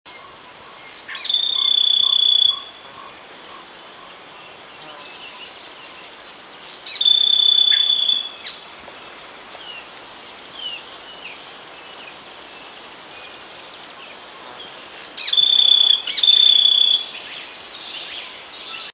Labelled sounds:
Chestnut-throated Apalis (Apalis porphyrolaema)
- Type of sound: song
- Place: Ruhija, Bwindi Impenetrable Forest, Kisoro, Western Region, Uganda
- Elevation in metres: 2400
- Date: 2012-09-07 15:00
- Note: Kept in low cover and tangles along roadside